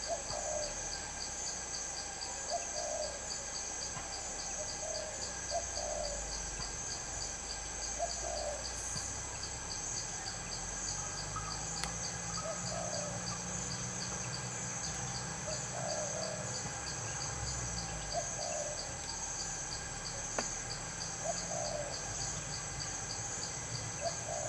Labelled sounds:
Spotted Dove (Spilopelia chinensis)
- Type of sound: song